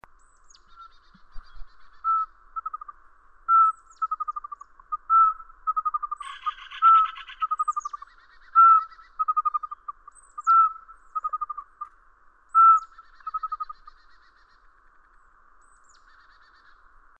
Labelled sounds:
Eurasian Pygmy Owl (Glaucidium passerinum)
- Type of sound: song
- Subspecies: passerinum
- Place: Gmina Dubeninki, Nesterovsky District, Kaliningradskaya oblast', Russian Federation
- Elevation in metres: 160
- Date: 2018-01-25 14:00